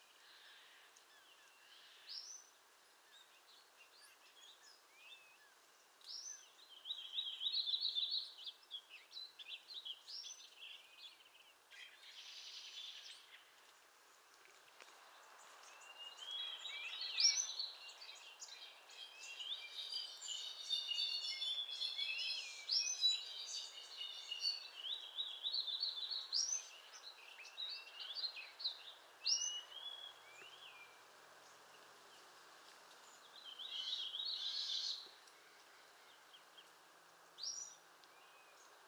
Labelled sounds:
Painted Whitestart (Myioborus pictus)
- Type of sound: song